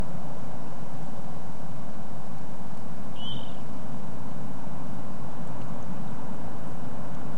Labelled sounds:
Water Rail (Rallus aquaticus)
- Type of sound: nocturnal flight call
- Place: Derrynafinnia, County Cork, Ireland
- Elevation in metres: 0
- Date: 2021-07-04 00:00